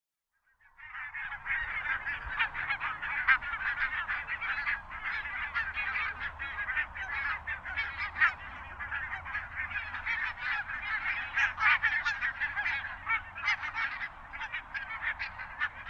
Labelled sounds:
Barnacle Goose (Branta leucopsis)
- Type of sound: call
- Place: Scheelhoek, Goeree, Zeeland, Netherlands
- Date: 2006-12-29 14:20
- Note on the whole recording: Landing, later again taking off